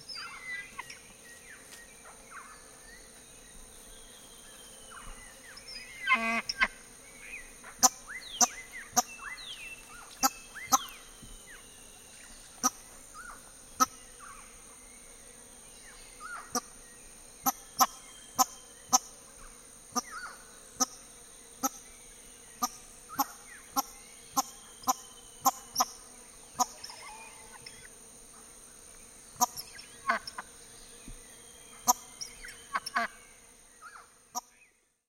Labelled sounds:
Ocellated Turkey (Meleagris ocellata)
- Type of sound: call